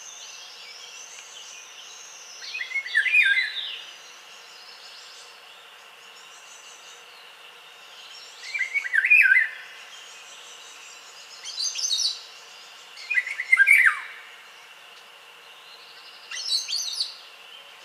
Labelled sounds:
Eurasian Golden Oriole (Oriolus oriolus)
- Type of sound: song
- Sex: male
- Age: adult
- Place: Montpellier, Hérault, Occitanie, France
- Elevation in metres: 40
- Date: 2023-05-22 06:49